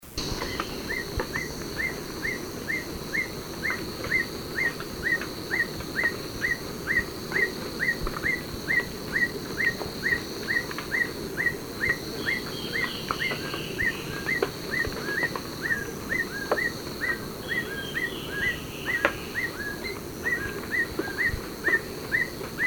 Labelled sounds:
Black Bushbird (Neoctantes niger)
- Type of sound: song
- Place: Napo: 1 km S Puerto Napo, Ecuador
- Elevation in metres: 440
- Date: 1990-11-10